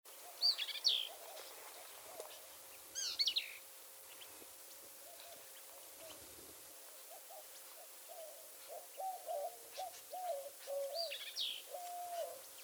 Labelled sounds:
Dwarf Vireo (Vireo nelsoni)
- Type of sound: song
- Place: Oaxaca, Teotitlan de Valle, Mexico
- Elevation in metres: 1920
- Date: 2007-02-28 09:15
- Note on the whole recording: Response to playback in semi-arid oak scrub. Bird perched about 3m up